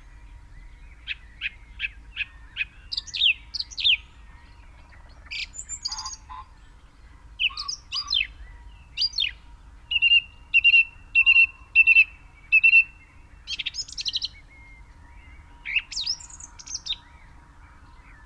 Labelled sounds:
Song Thrush (Turdus philomelos)
- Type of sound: song